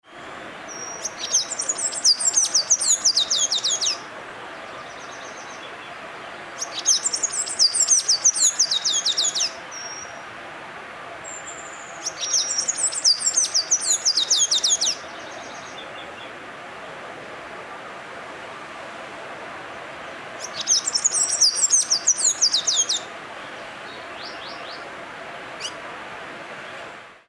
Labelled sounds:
Palm Tanager (Thraupis palmarum)
- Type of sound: call, song
- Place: El Valle, Chocó department, Colombia
- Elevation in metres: 30
- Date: 2017-01-30 06:07